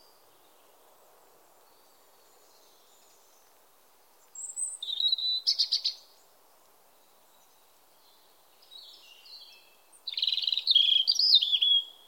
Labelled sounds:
European Robin (Erithacus rubecula)
- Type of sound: song